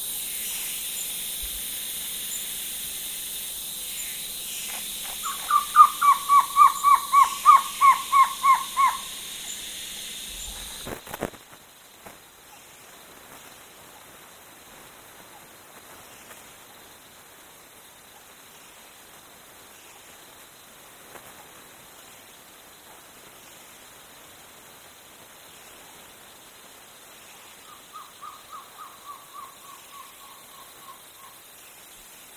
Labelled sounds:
Diard's Trogon (Harpactes diardii)
- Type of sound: song